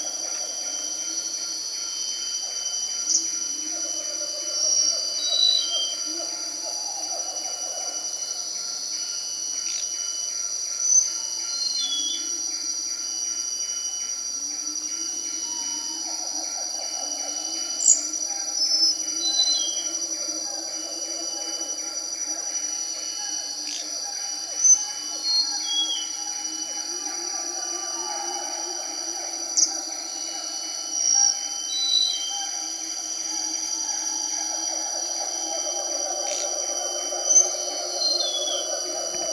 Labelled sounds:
Grey-chested Jungle Flycatcher (Cyornis umbratilis)
- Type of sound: song